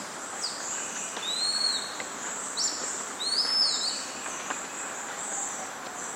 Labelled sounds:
Double-toothed Kite (Harpagus bidentatus)
- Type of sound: call
- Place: Pipeline Road (Camino del Oleoducto), after entrance gate; Colon Province, Panama
- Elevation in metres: 70
- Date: 2012-08-08 09:30